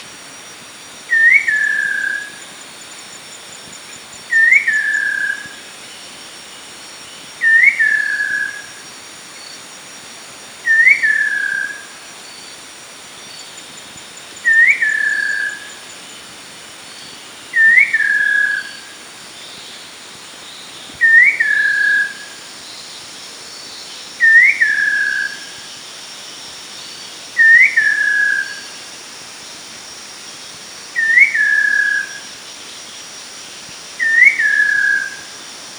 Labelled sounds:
Large Wren-Babbler (Turdinus macrodactylus)
- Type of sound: song
- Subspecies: macrodactyla
- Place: Weg am Sungai Tahan, nach N, Taman Negara, Jerantut District (near Kuala Tahan), Pahang, Malaysia
- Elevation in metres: 90
- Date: 1984-04-28 13:45
- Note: One close to ground and in understorey, at forest edge along Tahan River